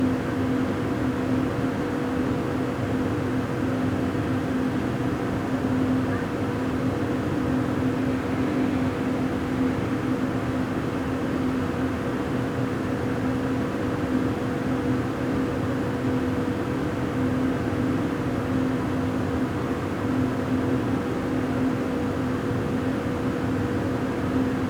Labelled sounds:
Black-crowned Night Heron (Nycticorax nycticorax)
- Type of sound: nocturnal flight call
- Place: Castelnau-le-Lez, Hérault, Occitanie, France
- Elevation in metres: 40
- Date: 2020-03-31 00:30
- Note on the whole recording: Probably 4 birds flying over the builfing. Some sounds are a bit croaky as expected for Night Heron but others are purer, whistling sounds. Don't know if it could be related to age, as with Cranes (adults vs youngs)